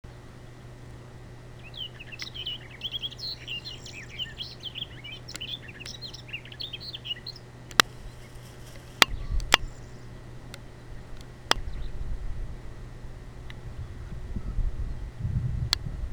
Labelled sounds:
Barred Warbler (Curruca nisoria)
- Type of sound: song
- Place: Donske, Ukraine
- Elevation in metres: 280
- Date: 2018-05-13 09:00
- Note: forest-belts